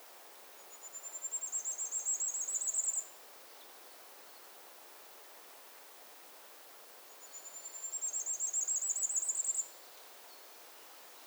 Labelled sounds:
Common Firecrest (Regulus ignicapilla)
- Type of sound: song